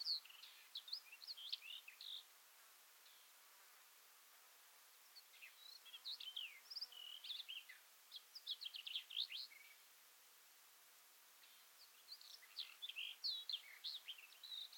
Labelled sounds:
Blue Rock Thrush (Monticola solitarius)
- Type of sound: song